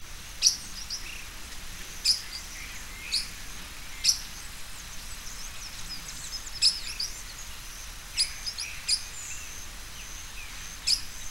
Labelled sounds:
Cobalt-rumped Parrotlet (Forpus xanthopterygius)